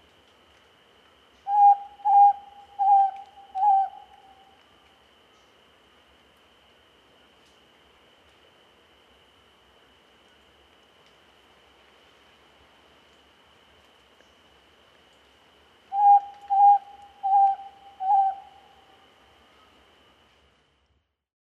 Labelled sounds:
Alta Floresta Antpitta (Hylopezus whittakeri)
- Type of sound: song